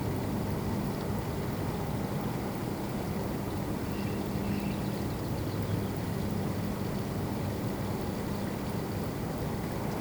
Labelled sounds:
Lesser Whitethroat (Curruca curruca)
- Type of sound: nocturnal flight call
- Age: adult
- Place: Great Britain (near Sheffield), South Yorkshire, England, United Kingdom
- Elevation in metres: 100
- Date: 2020-04-21 03:30
- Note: Faint, single burst of song from a nocturnal migrant at 03:28 on 21st April 2020